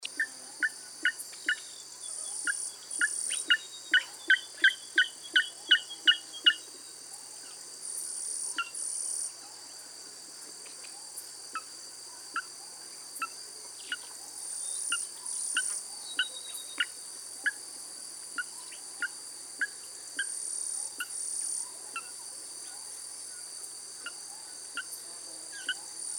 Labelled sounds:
Paint-billed Crake (Neocrex erythrops)
- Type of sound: song
- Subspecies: olivascens
- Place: Rio Javarí, AM. Reserva Natural Palmarí, Brazil
- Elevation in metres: 80
- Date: 2003-09-21 17:15
- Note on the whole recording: In a small marsh in front of the lodge. Natural song by a bird in low reeds and grass. Before the start of the recording a purring sound was heard, like the start of the song of Ash-throated Crake. A small dark crake was seen very briefly and very badly. Five and a half years later this recording was used by Ciro Albano to attract and photograph Paint-billed Crake in NE Brazil